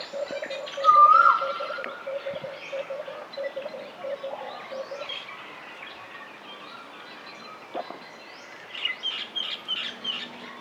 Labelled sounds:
Red Collared Dove (Streptopelia tranquebarica)
- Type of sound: song
- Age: adult
- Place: Kaeng Krachan. Nana Resort and adjacent farmland, Thailand
- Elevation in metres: 60
- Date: 2023-02-14 09:17